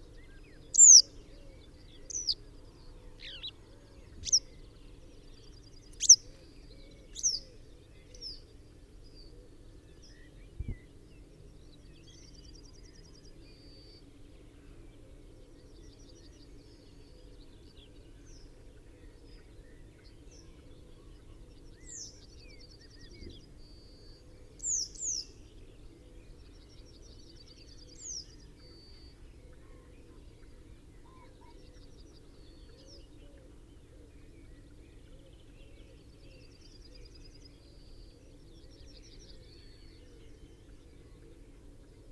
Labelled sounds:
Western Yellow Wagtail (Motacilla flava)